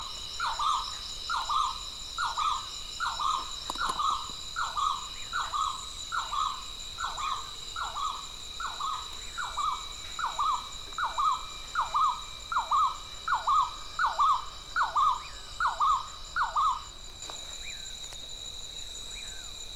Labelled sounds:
Tawny-collared Nightjar (Antrostomus salvini)
- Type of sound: song
- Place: El Naranjo area, San Luis Potosí, Mexico
- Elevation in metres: 200
- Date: 2000-06-06 19:00
- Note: ID certainty 100%. (Archiv. tape 104 side B track 35 seq. A)